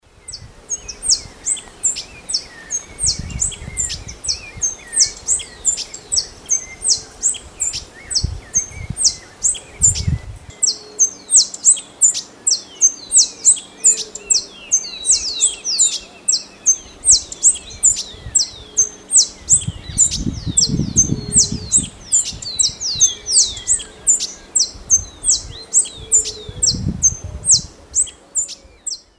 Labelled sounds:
Grey-throated Warbling Finch (Microspingus cabanisi)
- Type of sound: song
- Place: Las Vertentes, Punta Ballena, Maldonado, Uruguay
- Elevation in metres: 85
- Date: 2011-12-23